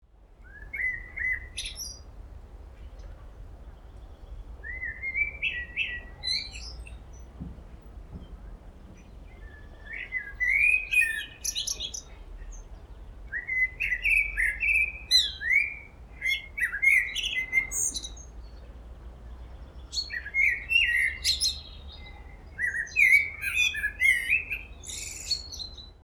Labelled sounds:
Common Blackbird (Turdus merula)
- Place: liqeni artificial, Tirana Albania, Albania
- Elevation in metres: 110
- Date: 2021-04-05 12:00
- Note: recording done with iphone xs max and than applied noise reduction in audacity